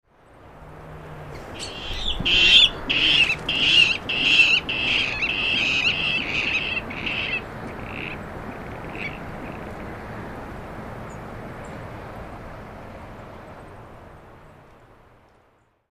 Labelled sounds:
Water Rail (Rallus aquaticus)
- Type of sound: call
- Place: Friedhof der Namenlosen, Duene, Heligoland, Schleswig-Holstein, Germany
- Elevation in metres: 0
- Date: 2012-10-18 08:38
- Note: Migrants foraging in understorey of dense sea buckthorn, frequently calling and/or answering each other. Here two birds call simultaneously. Recording equipment: Sennheiser ME67, Sound Devices 702